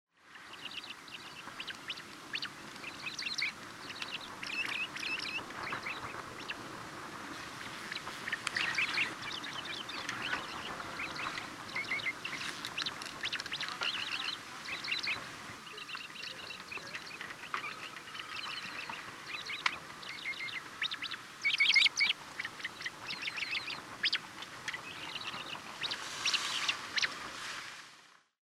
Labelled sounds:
Chestnut-backed Sparrow-Lark (Eremopterix leucotis)
- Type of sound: song
- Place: Etosha National Park, Namibia
- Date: 2016-11-14 9:30